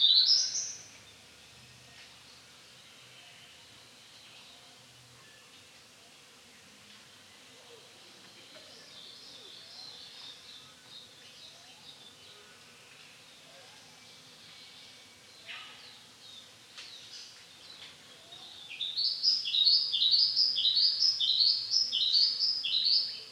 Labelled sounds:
Brown Gerygone (Gerygone mouki)
- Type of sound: song